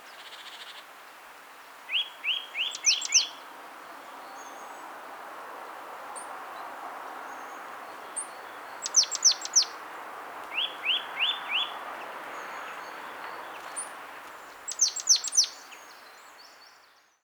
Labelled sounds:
Great Tit (Parus major)
- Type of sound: alarm call